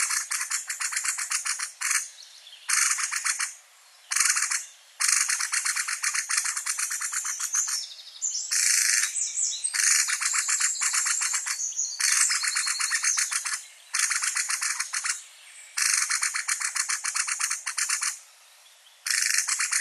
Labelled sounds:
Mistle Thrush (Turdus viscivorus)
- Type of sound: alarm call